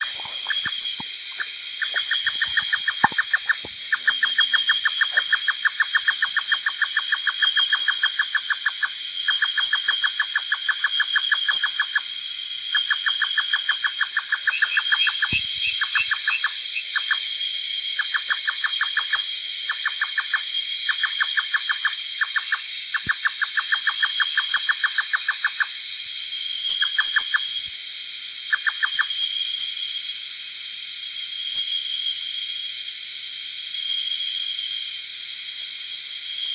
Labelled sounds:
Salvadori's Nightjar (Caprimulgus pulchellus)
- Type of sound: song
- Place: Mount Kerinci, West Sumatra, Sumatra, Indonesia
- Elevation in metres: 2000
- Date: 2009-08-28